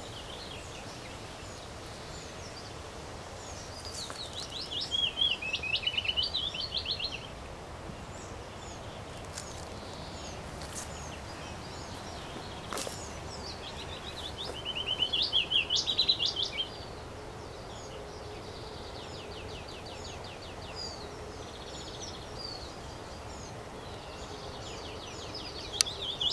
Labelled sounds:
Willow Warbler (Phylloscopus trochilus)